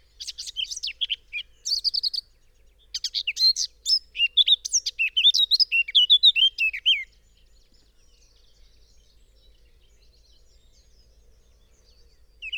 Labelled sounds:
Eurasian Blackcap (Sylvia atricapilla)
- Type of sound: song